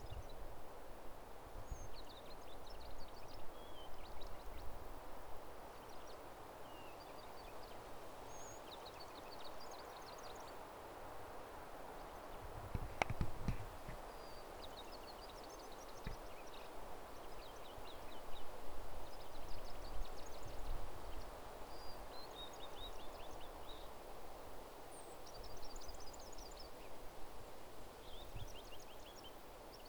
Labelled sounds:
Bachman's Sparrow (Peucaea aestivalis)
- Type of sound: song